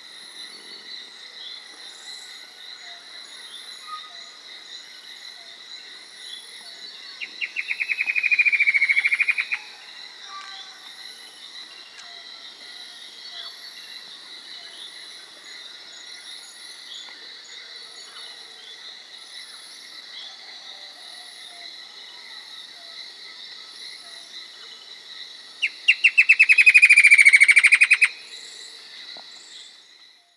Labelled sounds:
Straight-billed Woodcreeper (Dendroplex picus)
- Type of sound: song